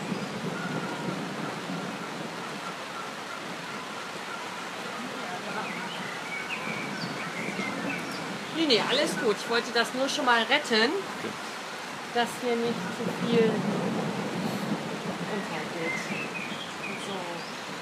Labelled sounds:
Common Blackbird (Turdus merula)
- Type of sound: song